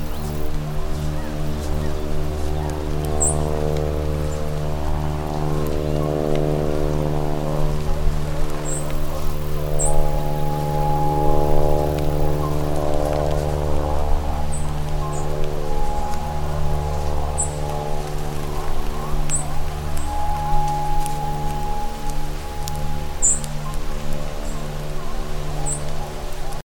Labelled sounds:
White-crowned Sparrow (Zonotrichia leucophrys)
- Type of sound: flight call